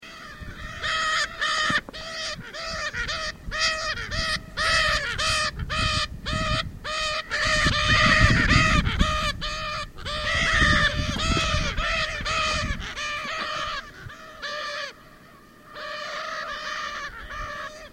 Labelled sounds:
Lear's Macaw (Anodorhynchus leari)
- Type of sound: call
- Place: Canudos, Bahia, Brazil
- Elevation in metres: 400
- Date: 2014-01-21 08:30